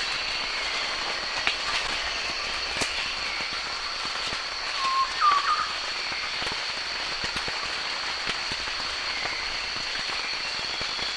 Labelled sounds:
Green Broadbill (Calyptomena viridis)
- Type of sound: song